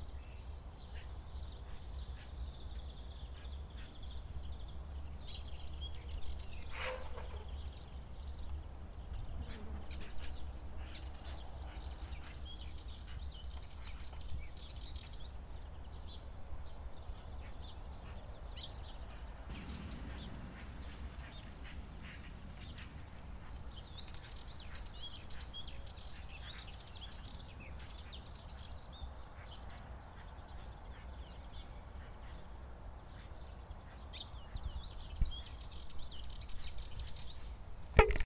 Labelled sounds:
Sardinian Warbler (Curruca melanocephala)
- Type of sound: song